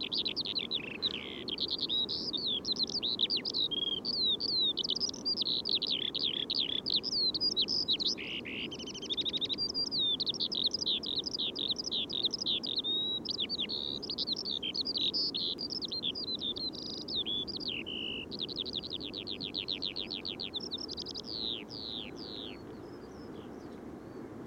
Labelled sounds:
Eurasian Skylark (Alauda arvensis)
- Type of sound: song